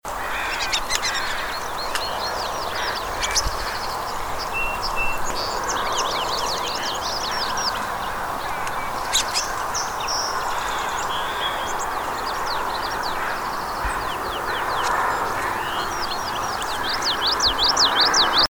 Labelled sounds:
White-crowned Sparrow (Zonotrichia leucophrys)
- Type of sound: call
- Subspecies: pugetensis
- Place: Island View Beach Regional Park, Central Saanich, Vancouver Island, BC, Canada
- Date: 2012-07-19 08:00
- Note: most juveniles Recorded on a Marantz PMD661 recorder using a Sennheiser ME66 microphone